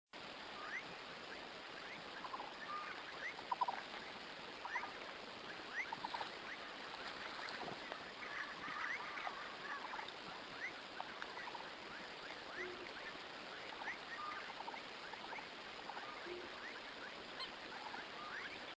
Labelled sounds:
Nacunda Nighthawk (Chordeiles nacunda)
- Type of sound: call
- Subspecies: nacunda
- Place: Eldorado, Mato Grosso do Sul state, Brazil
- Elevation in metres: 340
- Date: 2006-10-10 18:45
- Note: Song in background